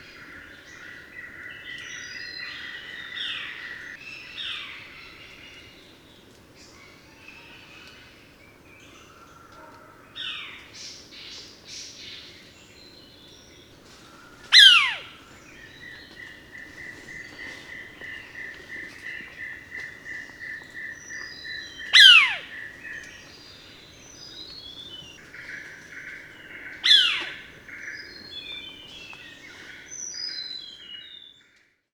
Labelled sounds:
Bar-bellied Pitta (Hydrornis elliotii)
- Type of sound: call